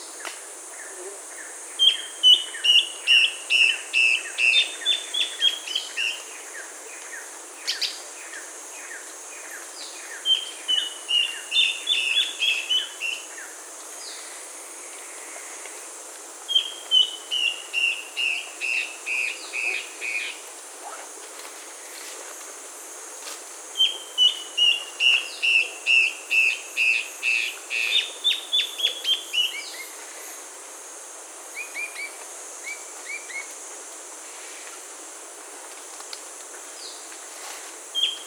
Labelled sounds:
Yellow-browed Antbird (Hypocnemis hypoxantha)